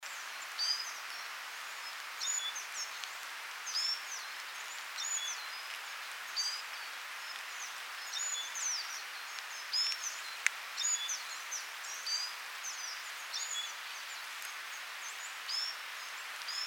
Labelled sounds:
Citril Finch (Carduelis citrinella)
- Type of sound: call
- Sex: male
- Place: El Barco de Ávila - Piedrahíta (Alto Tormes y Valle del Corneja) (near Hoyos del Espino), Ávila, Castile and León, Spain
- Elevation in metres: 1400
- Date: 2022-04-05 17:38
- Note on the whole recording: male (and female) calling from high up in a spruce tree